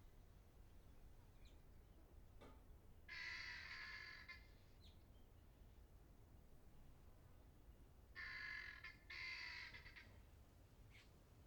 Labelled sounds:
Helmeted Guineafowl (Numida meleagris)
- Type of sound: alarm call